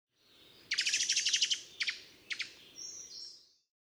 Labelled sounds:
Japanese Thrush (Turdus cardis)
- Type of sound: flight call
- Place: Karuizawa forest, Nagano Prefecture, Japan
- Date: 2015-05-18 6:00